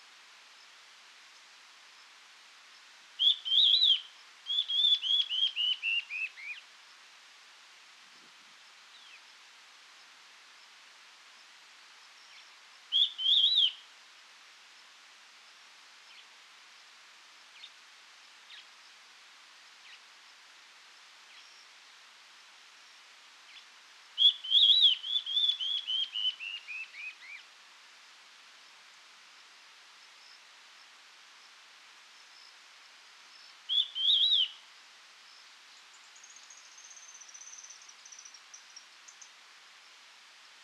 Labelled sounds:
Stripe-backed Antbird (Myrmorchilus strigilatus)